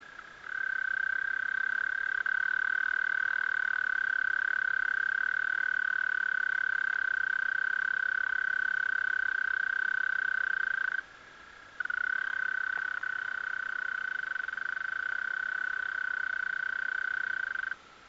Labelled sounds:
European mole cricket (Gryllotalpa gryllotalpa)
- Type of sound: calling song
- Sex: male
- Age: adult
- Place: Chernoe Ozero, Zvenigovsky District, Chuvashia, Russian Federation
- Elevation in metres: 90
- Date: 2010-05-10 19:30